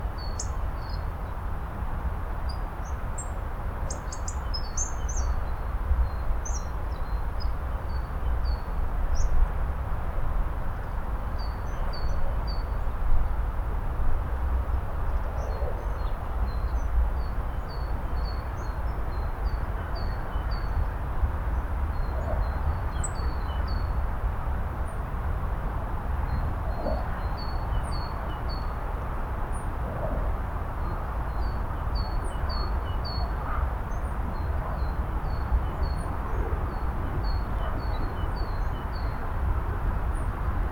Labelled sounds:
Hawfinch (Coccothraustes coccothraustes)
- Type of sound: call
- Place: Biotopo Foci dell'Avisio (near Località Produttiva I), Autonomous Province of Trento, Trentino-South Tyrol, Italy
- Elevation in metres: 200
- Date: 2023-02-19 12:00